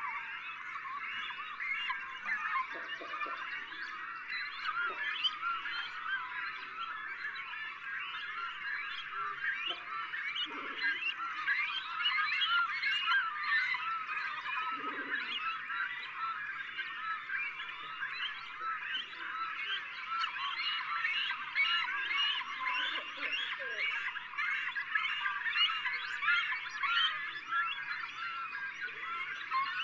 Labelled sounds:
Great Cormorant (Phalacrocorax carbo)